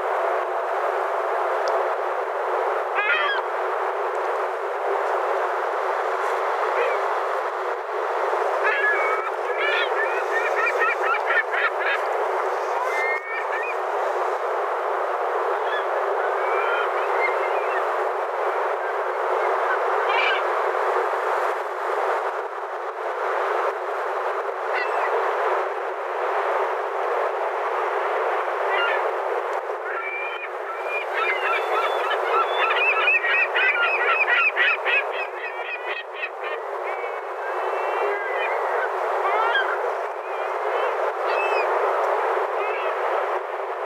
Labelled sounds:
California Gull (Larus californicus)